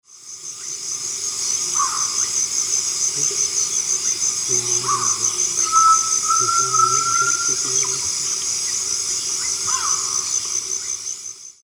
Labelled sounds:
Undulated Tinamou (Crypturellus undulatus)
- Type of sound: song
- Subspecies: yapura
- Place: Orellana: river island at Añangu, Ecuador
- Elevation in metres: 220
- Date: 1995-02-15 17:30